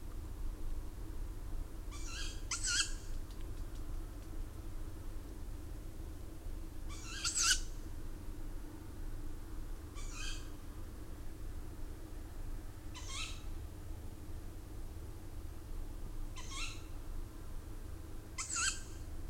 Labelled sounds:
Tawny Owl (Strix aluco)
- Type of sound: begging call